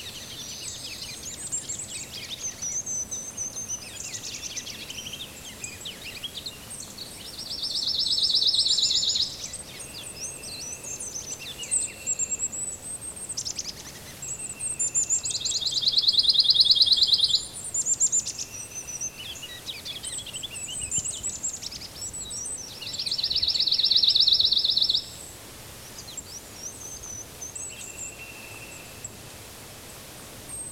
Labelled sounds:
Pine Warbler (Setophaga pinus)
- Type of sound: song